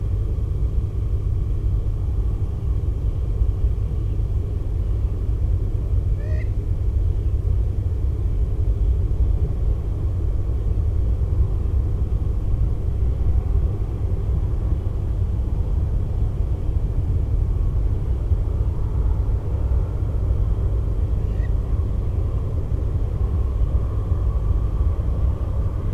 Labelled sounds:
Western Swamphen (Porphyrio porphyrio)
- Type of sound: nocturnal flight call
- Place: Devesa de L'Albufera, Valencia, Spain
- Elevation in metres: 0
- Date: 2022-07-03 03:30